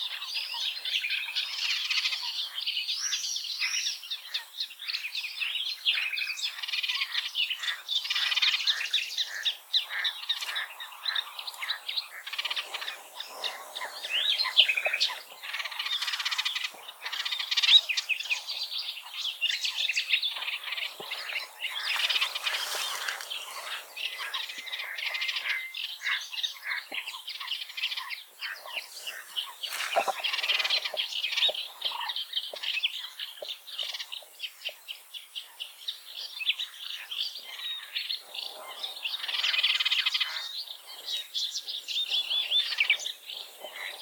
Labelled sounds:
Melodious Warbler (Hippolais polyglotta)